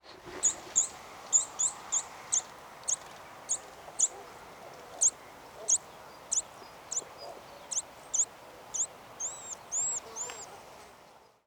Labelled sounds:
Eurasian Nuthatch (Sitta europaea)
- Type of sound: flight call
- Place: Cordes-sur-Ciel, Tarn, Occitanie, France
- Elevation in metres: 280
- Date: 2021-09-10 10:50
- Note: High-pass filtered (1000Hz, 6dB). fr2 + pro mini parabolic